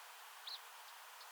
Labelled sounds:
Blyth's Pipit (Anthus godlewskii)
- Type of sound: call
- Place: Baikal Ringing Station, Tankhoy, Irkutsk, Russian Federation
- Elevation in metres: 440
- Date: 2018-05-23 06:58